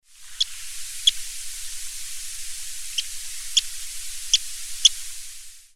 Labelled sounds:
Puna Canastero (Asthenes sclateri)
- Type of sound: song
- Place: PN Quebrada del Condorito, Cordoba, Argentina
- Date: 2007-01-06